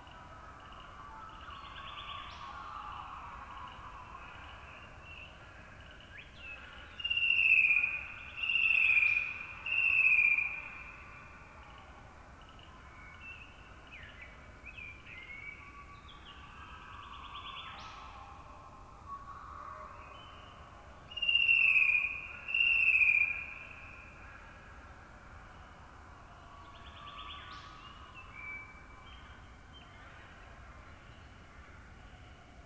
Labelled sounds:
Fan-tailed Cuckoo (Cacomantis flabelliformis)